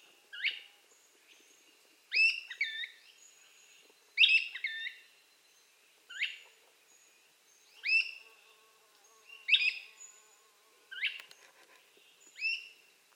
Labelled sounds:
Nutting's Flycatcher (Myiarchus nuttingi)